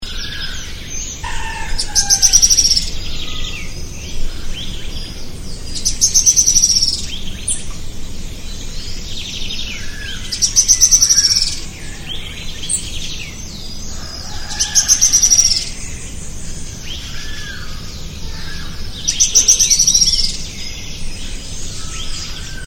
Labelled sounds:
Pallid Spinetail (Cranioleuca pallida)
- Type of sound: call
- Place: Reservatório do Guarapiranga, São Paulo, SP, Brazil
- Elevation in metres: 760
- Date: 2009-11-01 08:05